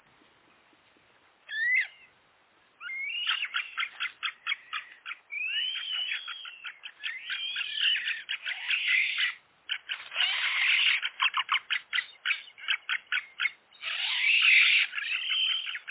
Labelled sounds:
Magnificent Frigatebird (Fregata magnificens)
- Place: Isla de la Plata, Manabí Province, Ecuador
- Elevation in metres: 90
- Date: 2021-09-12 11:51
- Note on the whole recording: Ave en colonia de cría